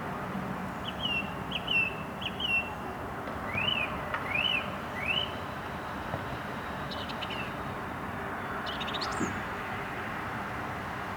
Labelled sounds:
Song Thrush (Turdus philomelos)
- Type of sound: song